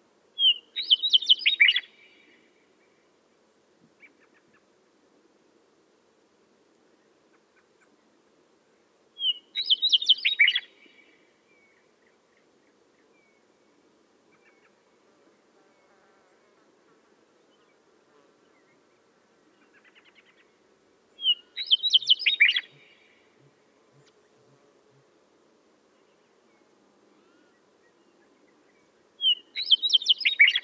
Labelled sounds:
Western Meadowlark (Sturnella neglecta)
- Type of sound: song